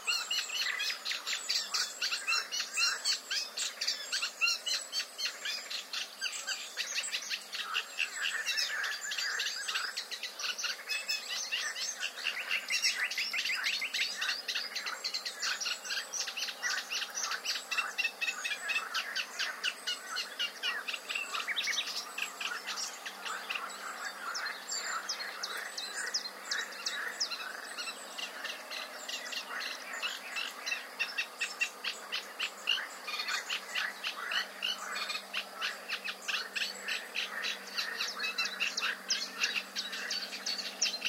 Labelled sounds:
Eurasian Reed Warbler (Acrocephalus scirpaceus)
- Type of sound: song